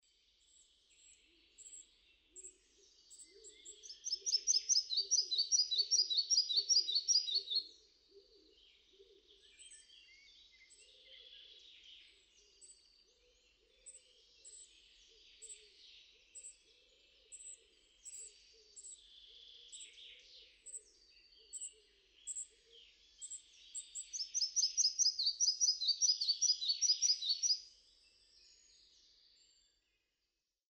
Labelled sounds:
Red-breasted Flycatcher (Ficedula parva)
- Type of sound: song
- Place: Höganäs, Skåne län, Sweden
- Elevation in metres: 100
- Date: 2016-05-25 06:00
- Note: Female -type plumage